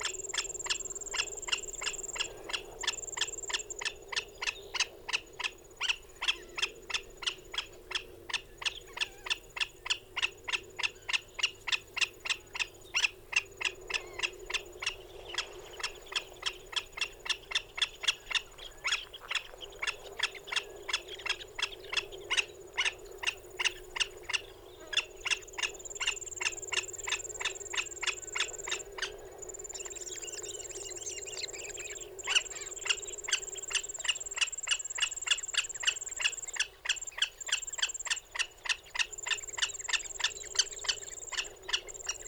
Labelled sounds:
Willet (Tringa semipalmata)
- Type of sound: alarm call